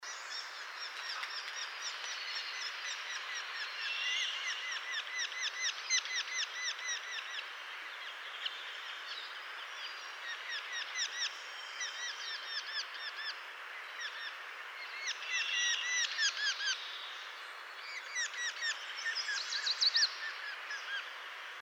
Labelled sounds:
Red-breasted Sapsucker (Sphyrapicus ruber)
- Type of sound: begging
- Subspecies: ruber
- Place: Fish Creek, near Hyder, Alaska, United States
- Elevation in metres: 40
- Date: 2014-06-23 13:11
- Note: begging calls from a hole in a telephone pole (adults were seen visiting the hole)